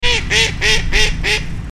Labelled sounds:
Mallard (Anas platyrhynchos)
- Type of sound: call
- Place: Ludwigsburg, Stuttgart, Baden-Württemberg, Germany
- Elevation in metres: 240
- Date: 2005-10-12 16:00